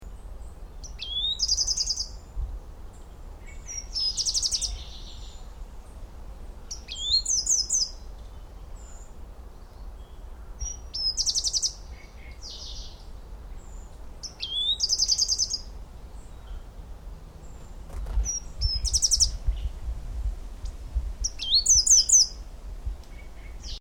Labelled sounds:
Rufous-capped Brushfinch (Atlapetes pileatus)
- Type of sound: song
- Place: La Cima, Mexico DF, Mexico
- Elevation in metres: 3000
- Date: 2006-06-17 10:30